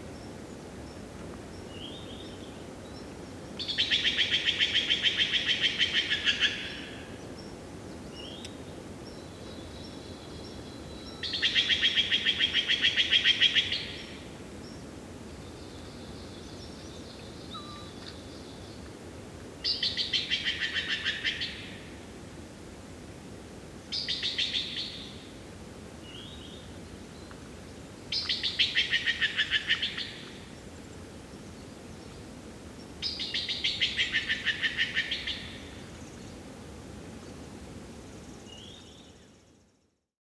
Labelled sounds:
Yellow-billed Blue Magpie (Urocissa flavirostris)
- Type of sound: call